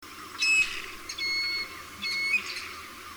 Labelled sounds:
Whistling Heron (Syrigma sibilatrix)
- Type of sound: call
- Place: Monte Alegre, Telêmaco Borba, Paraná, Brazil
- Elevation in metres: 850
- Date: 2018-03-22 17:00
- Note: FCF2371 - Fonoteca Casa da Floresta